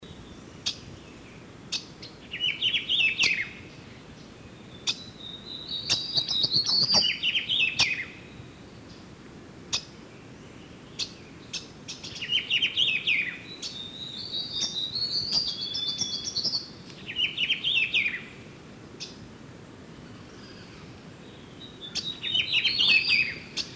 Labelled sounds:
Grey-and-gold Warbler (Myiothlypis fraseri)
- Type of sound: call, duet
- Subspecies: fraseri
- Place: AM Ecuador Loja: Tambo Negro 10 km E Macará
- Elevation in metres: 650
- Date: 1991-02-04